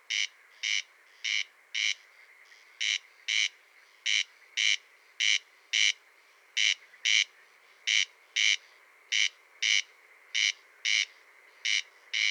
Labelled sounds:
Corn Crake (Crex crex)
- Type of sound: song